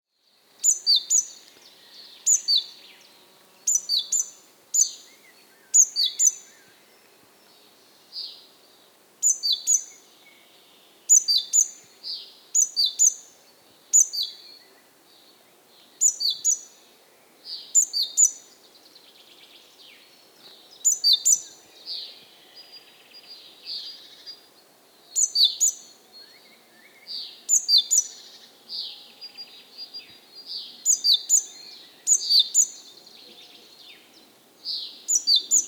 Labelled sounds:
Great Tit (Parus major)
- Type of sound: call, song
- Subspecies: intermedius
- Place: Darkesh, Maneh Va Samalqan, North Khorasan Province, Iran
- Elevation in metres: 1600
- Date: 2022-04-30 15:55